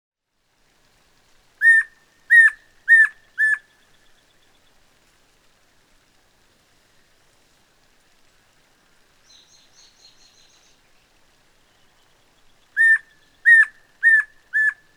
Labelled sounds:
Red-and-white Antpitta (Grallaria erythroleuca)
- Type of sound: song
- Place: Kiteni - Lucma Road at 2800m, Cuzco, Peru
- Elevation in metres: 2800
- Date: 2021-09-21 08:40